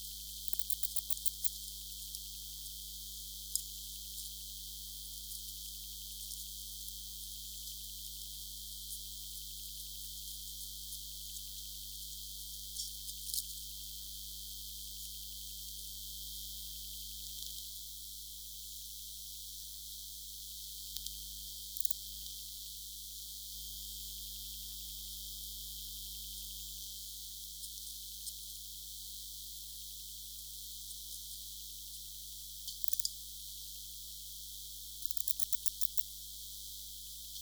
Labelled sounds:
Dodecanese Bright Bush-cricket (Poecilimon deplanatus)
- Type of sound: calling song